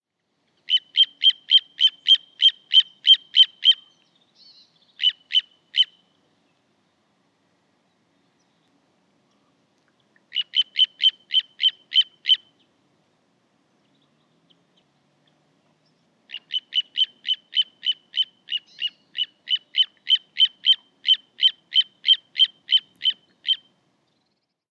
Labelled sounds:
Little Ringed Plover (Charadrius dubius)
- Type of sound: alarm call
- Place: Kåddis, Umeå, Västerbottens län, Sweden
- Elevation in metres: 60
- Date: 2022-08-01 08:00